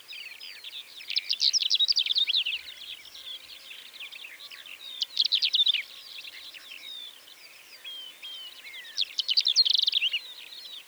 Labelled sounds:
Greater Short-toed Lark (Calandrella brachydactyla)
- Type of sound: song